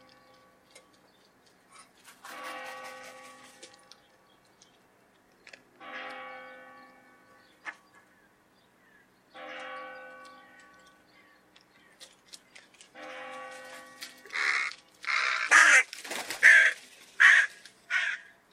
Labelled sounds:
Hooded Crow (Corvus cornix)